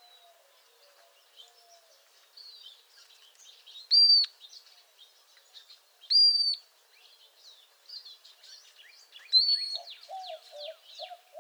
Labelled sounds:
Northern Beardless Tyrannulet (Camptostoma imberbe)